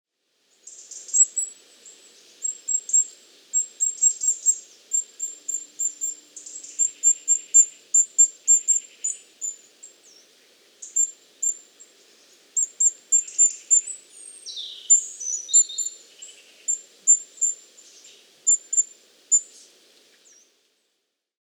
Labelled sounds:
Common Firecrest (Regulus ignicapilla)
- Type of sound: alarm call, call
- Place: Dark Dunes (near Den Helder), Den Helder, North Holland, Netherlands
- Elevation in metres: 10
- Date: 2021-11-05 12:30